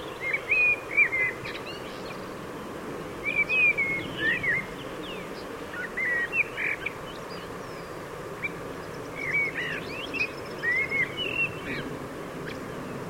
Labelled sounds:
Common Blackbird (Turdus merula)
- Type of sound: song